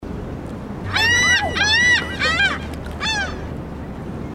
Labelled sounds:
Laughing Gull (Leucophaeus atricilla)
- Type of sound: call
- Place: Jamaica Bay Wildlife Refuge, New York City, United States
- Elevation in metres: 0
- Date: 2014-08-03 14:00
- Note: Habitat: shrubs in salt marshes